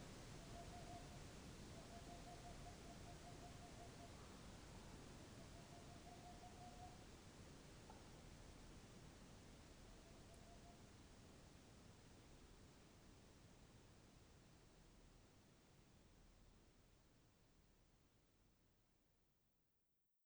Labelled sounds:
Boreal Owl (Aegolius funereus)
- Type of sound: song